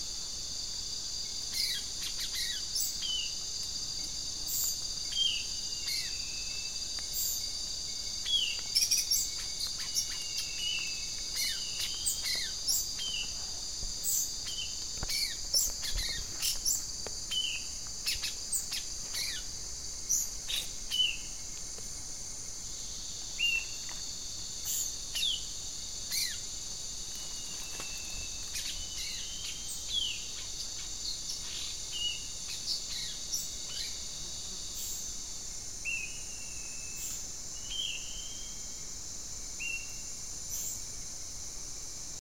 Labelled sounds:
Brown-chested Alethe (Chamaetylas poliocephala)
- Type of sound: song
- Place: Lompole, Bandundu, Mai-Ndombe, Congo (Democratic Republic)
- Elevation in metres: 360
- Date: 2023-02-13 17:00
- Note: A bird singing in the understory